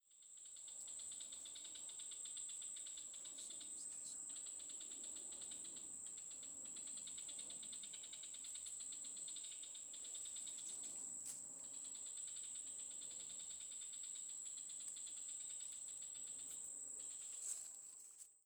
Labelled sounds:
Little Greenbul (Eurillas virens)
- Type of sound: call
- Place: Pirang-Bonto Park, Gambia
- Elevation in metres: 20
- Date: 2023-11-19 12:30